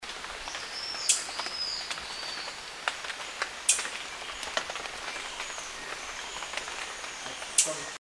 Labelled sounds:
Orange-billed Sparrow (Arremon aurantiirostris)
- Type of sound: call
- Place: Rancho Naturalista, Costa Rica
- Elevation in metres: 950
- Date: 2014-01-09 10:30